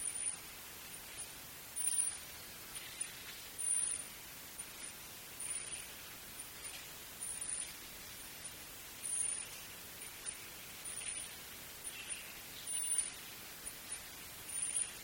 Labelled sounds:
Bornean Stubtail (Urosphena whiteheadi)